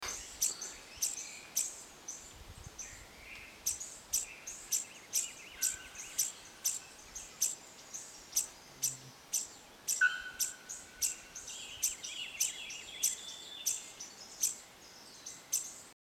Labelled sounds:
Purple-crowned Plovercrest (Stephanoxis loddigesii)
- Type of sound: song
- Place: Guapiara, São Paulo, Brazil
- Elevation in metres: 850
- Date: 2015-10-03 15:30